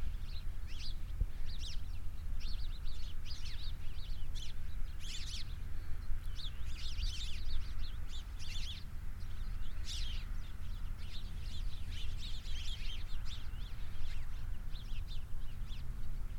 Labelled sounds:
Spanish Sparrow (Passer hispaniolensis)